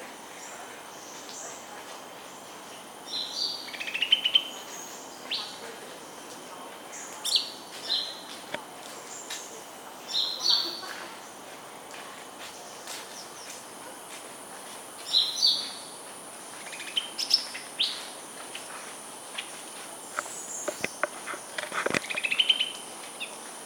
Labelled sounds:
Blue-winged Leafbird (Chloropsis moluccensis)
- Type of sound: song